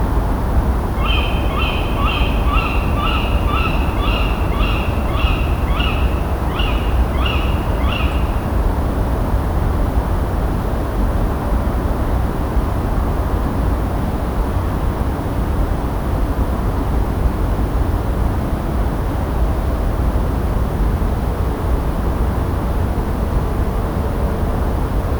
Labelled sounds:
Tawny Owl (Strix aluco)
- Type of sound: call
- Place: Volkspark Schönholzer Heide (near Berlin), Berlin, Germany
- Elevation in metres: 40
- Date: 2019-09-23 04:52